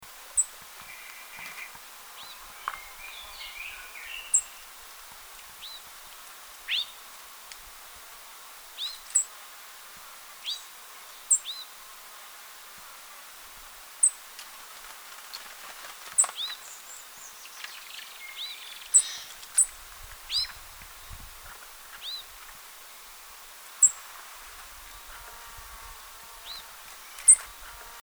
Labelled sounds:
Baird's Junco (Junco bairdi)
- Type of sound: call
- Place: Sierra Las Pirras, Baja California Sur, Mexico
- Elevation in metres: 1200
- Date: 2015-05-01 09:02